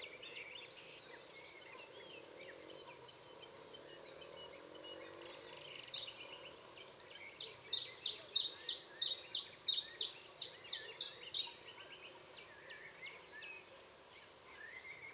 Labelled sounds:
Common Chiffchaff (Phylloscopus collybita)
- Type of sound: song